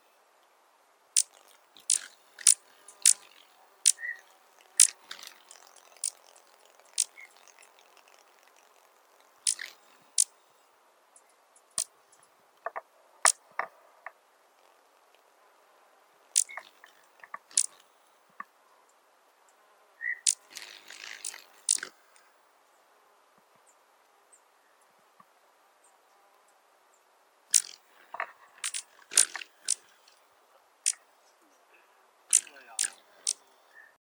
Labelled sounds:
Purple-backed Thornbill (Ramphomicron microrhynchum)
- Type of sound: call